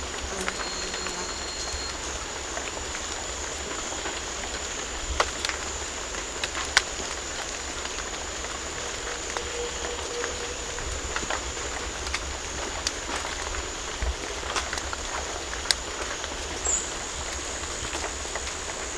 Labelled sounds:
Variegated Antpitta (Grallaria varia)
- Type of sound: song